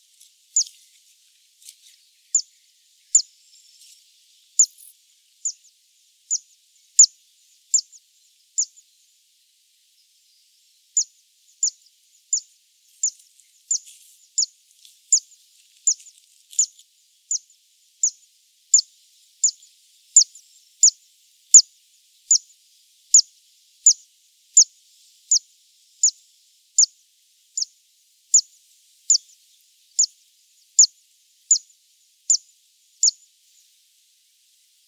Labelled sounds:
Zitting Cisticola (Cisticola juncidis)
- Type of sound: song